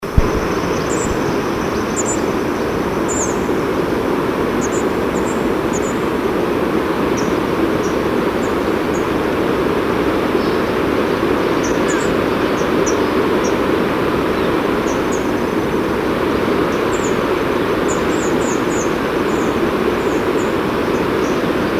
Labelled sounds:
Vermilion Tanager (Calochaetes coccineus)
- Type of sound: call
- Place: Sucumbíos: 17 km WSW Lumbaqui, Ecuador
- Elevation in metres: 1200
- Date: 1990-11-03